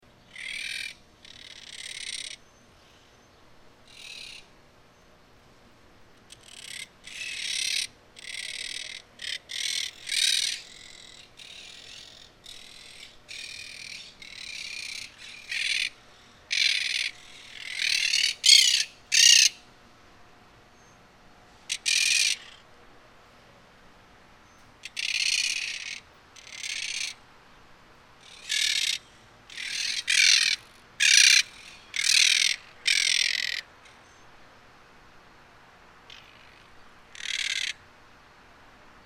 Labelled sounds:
Monk Parakeet (Myiopsitta monachus)
- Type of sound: call
- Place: New Port Richey, Pasco Co., Florida, United States
- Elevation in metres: 5
- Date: 2012-05-22 17:40
- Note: natural vocalization; calls from a pair of birds that were part of a larger group, near a nesting colony in a power substation. These individuals were part of the well established Florida population of this species